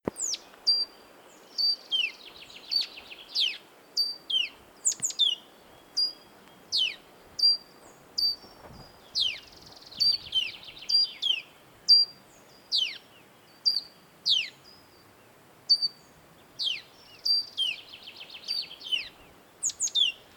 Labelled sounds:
Coal Tit (Periparus ater)
- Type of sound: call
- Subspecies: cypriotes
- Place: Mount Olympos, Limassol, Cyprus
- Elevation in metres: 1800
- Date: 2013-05-15 13:00
- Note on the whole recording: calls of an adult carrying food